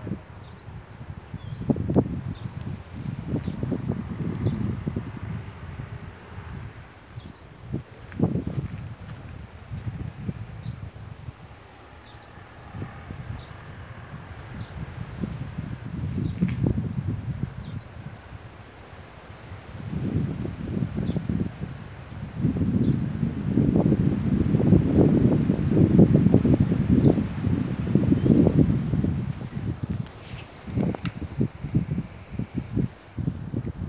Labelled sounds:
Hume's Leaf Warbler (Phylloscopus humei)
- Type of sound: call